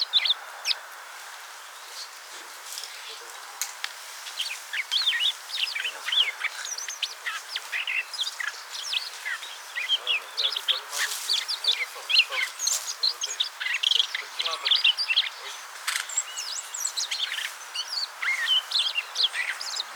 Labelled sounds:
Siberian Rubythroat (Calliope calliope)
- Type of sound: song